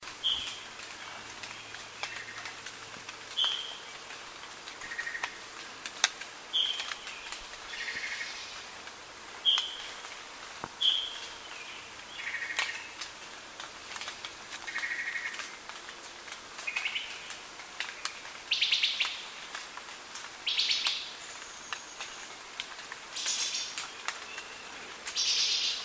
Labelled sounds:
Wood Thrush (Hylocichla mustelina)
- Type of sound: call
- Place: Jane E. Lytle Arboretum (Croton Arboretum), Croton, New York, United States
- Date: 2014-06-26 07:00